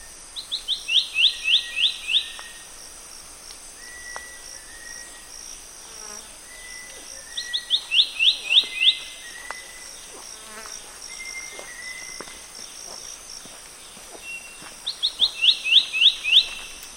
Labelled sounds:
Lesser Cuckooshrike (Lalage fimbriata)
- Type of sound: song
- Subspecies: fimbriata
- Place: Gunung Halimun NP, West Java, Indonesia
- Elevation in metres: 1300
- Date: 2014-09-28 10:00